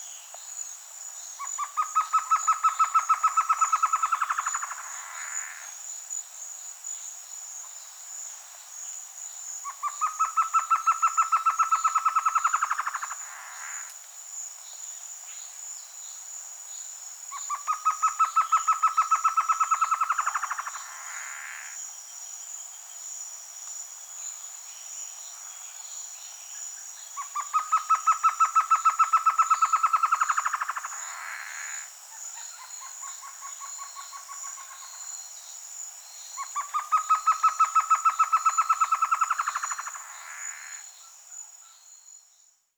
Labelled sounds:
Great Antshrike (Taraba major)
- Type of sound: song
- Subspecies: transandeanus
- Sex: male
- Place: Ayampe river valley, Ecuador
- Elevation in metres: 80
- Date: 2023-01-27 16:30